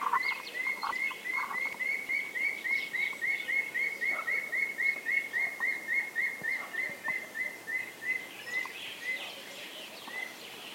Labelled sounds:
Spotted Thick-knee (Burhinus capensis)
- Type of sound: call
- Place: Klerksdorp, Southern DC, North West, South Africa
- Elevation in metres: 1400
- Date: 2018-09-08 07:30
- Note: Microphone noise removed. In acacia thornveld. Calling from ground